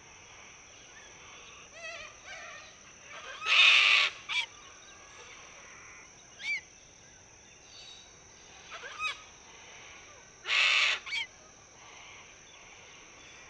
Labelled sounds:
Little Corella (Cacatua sanguinea)
- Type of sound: call